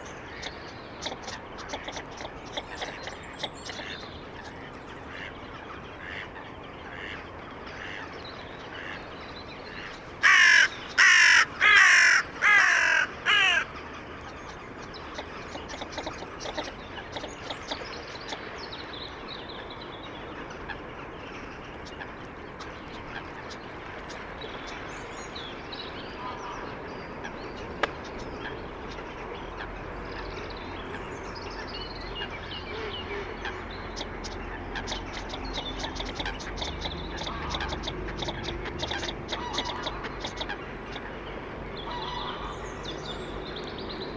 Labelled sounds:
Northern Shoveler (Spatula clypeata)
- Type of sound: call